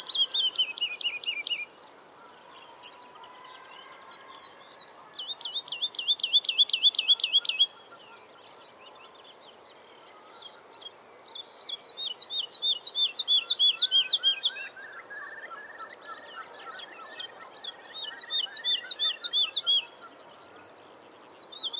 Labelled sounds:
Woodlark (Lullula arborea)
- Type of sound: song